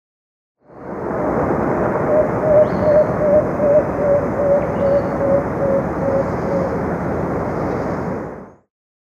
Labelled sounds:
Beautiful Fruit Dove (Ptilinopus pulchellus)
- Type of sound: song
- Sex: male
- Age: adult
- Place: Dablin Creek, Tabubil, Western Province, Papua New Guinea
- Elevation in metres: 850
- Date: 1993-10-09 09:15
- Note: Strong high-end filter so I could amplify